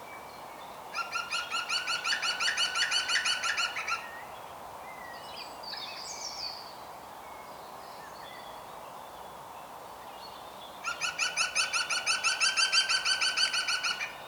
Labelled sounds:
European Green Woodpecker (Picus viridis)